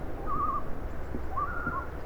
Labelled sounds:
Common Loon (Gavia immer)
- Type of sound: call
- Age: juvenile
- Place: Oberhavel (near Berlin), Berlin, Germany
- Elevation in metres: 30
- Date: 2020-01-11 10:15
- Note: The bird fled from an ariving boat and called twice. The commends of several viewers between the two calls has been cut. Age: 2nd year